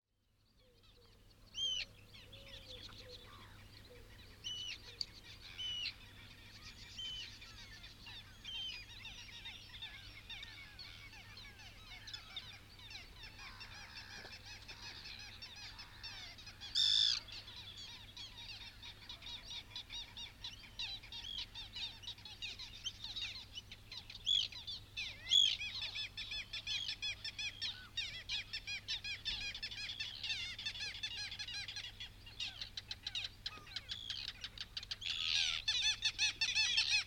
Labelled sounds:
Little Gull (Hydrocoloeus minutus)
- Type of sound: call, flight call
- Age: adult
- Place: Robertsfors Ö, Robertsfors Municipality, Västerbottens län, Sweden
- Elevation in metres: 0
- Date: 2022-07-12 22:00